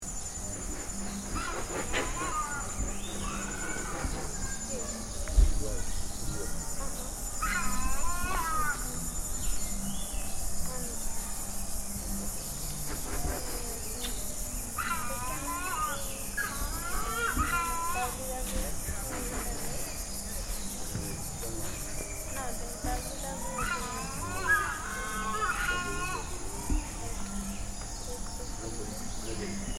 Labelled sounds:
Black-casqued Hornbill (Ceratogymna atrata)
- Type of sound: call, song
- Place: Lobeke National Park, Headquarters, Mambele, Cameroon
- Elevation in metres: 550
- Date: 2019-03-15 07:00
- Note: Second cut of the group